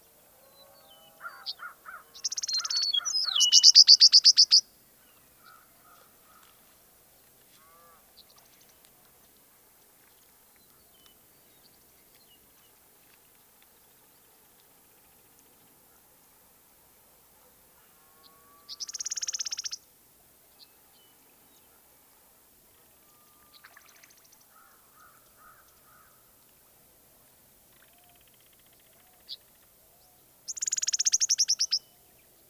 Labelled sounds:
Eastern Meadowlark (Sturnella magna)